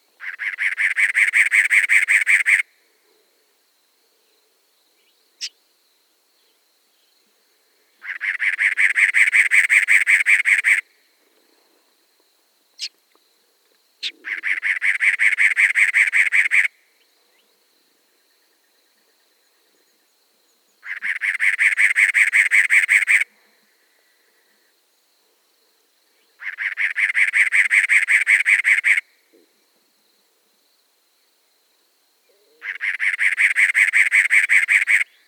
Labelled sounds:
Cactus Wren (Campylorhynchus brunneicapillus)